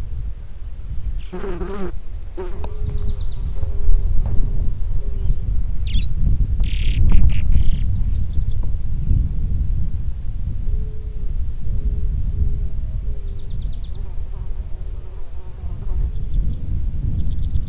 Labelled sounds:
Greater Yellow Finch (Sicalis auriventris)
- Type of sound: song